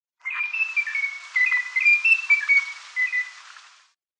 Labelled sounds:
Munchique Wood Wren (Henicorhina negreti)
- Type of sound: song
- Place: El Planchon (PNN Munchique), Charguayaco, Vereda La Romelia, Mpio El Tambo, Cauca, Colombia
- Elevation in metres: 2450
- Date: 2000-09-28
- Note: Response to play back. Individual number 1